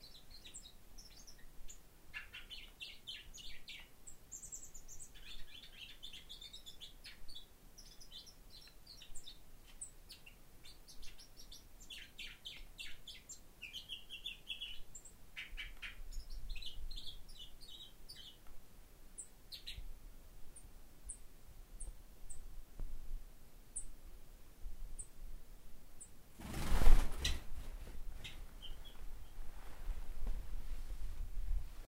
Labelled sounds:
Patagonian Yellow Finch (Sicalis lebruni)
- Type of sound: song